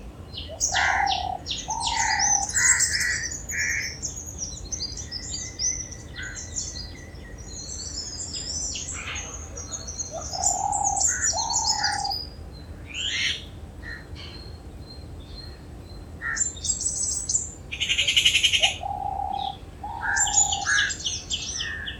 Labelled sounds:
Spotted Dove (Spilopelia chinensis)
- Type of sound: call
- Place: IIT Madras, Chennai, Tamil Nadu, India
- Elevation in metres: 0
- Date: 2023-02-04 07:30